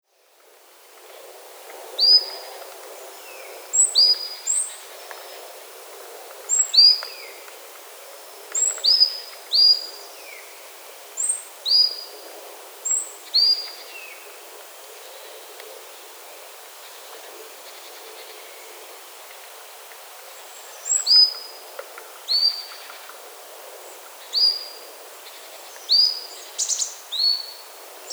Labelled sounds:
Coal Tit (Periparus ater)
- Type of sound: call
- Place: Naturpark Stromberg-Heuchelberg, Baden-Württemberg, Germany
- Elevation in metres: 380
- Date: 2015-01-18
- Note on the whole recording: On treetops of large conifers. Deciduous forest, late morning